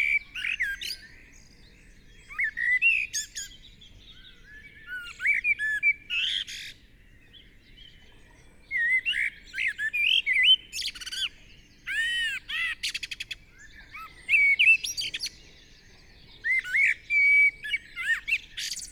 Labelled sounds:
Common Blackbird (Turdus merula)
- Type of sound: song